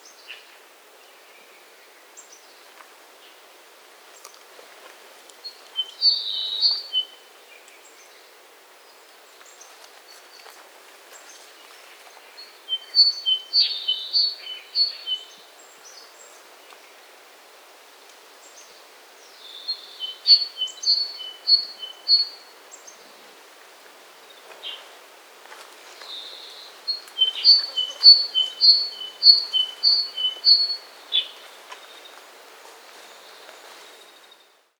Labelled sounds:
Forest Wagtail (Dendronanthus indicus)
- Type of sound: song